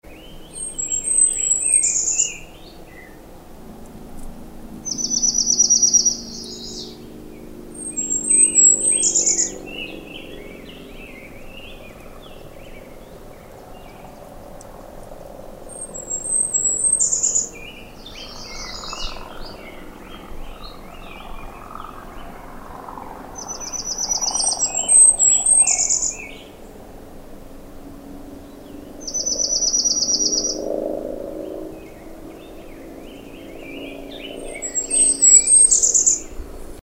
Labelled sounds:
Blackburnian Warbler (Setophaga fusca)
- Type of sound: song
- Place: Cherohala Skyway, Huckleberry Knob, Nantahala National Forest, North Carolina, United States
- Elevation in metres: 1650
- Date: 2011-05-29